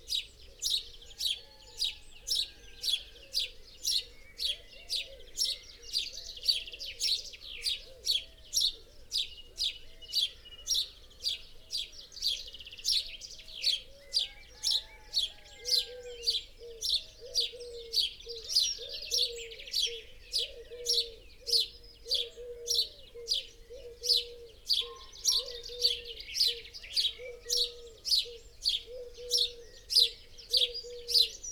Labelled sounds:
House Sparrow (Passer domesticus)
- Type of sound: call